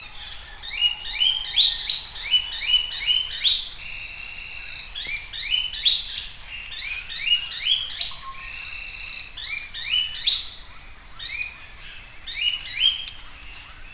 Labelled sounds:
Grey-throated Leaftosser (Sclerurus albigularis)
- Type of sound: song
- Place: Rancho Grande area, Aragua 1200 -, Venezuela
- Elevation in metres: 1400
- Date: 1993-03-19